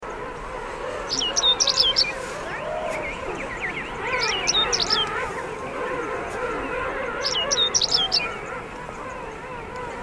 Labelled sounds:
South Georgia Pipit (Anthus antarcticus)
- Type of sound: song
- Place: Salisbury Plain, South Georgia, Antarctica
- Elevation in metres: 0
- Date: 2015-12-24 10:00
- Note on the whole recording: flight display song